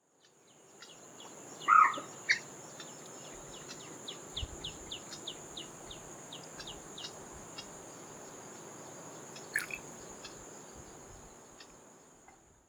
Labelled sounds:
Common Moorhen (Gallinula chloropus)
- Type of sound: call
- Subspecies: orientalis
- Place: Don Nokhoum, Vientiane Prefecture, Laos
- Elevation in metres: 170
- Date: 2024-03-29 07:30